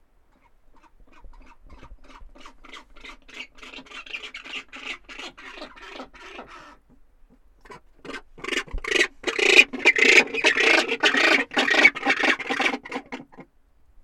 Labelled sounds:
Southern Rockhopper Penguin (Eudyptes chrysocome)
- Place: Mayes, France
- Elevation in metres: 40
- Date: 2020-03-10 11:00